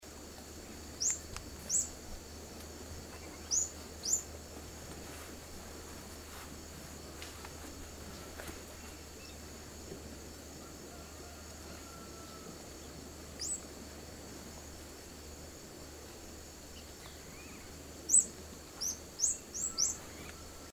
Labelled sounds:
Orange-fronted Plushcrown (Metopothrix aurantiaca)
- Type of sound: song
- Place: Finca San Jorge, Morelia/Caquetá, Colombia
- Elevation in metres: 240
- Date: 2021-08-01 13:30
- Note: vocalización sobre rivera de rio, bosque ripario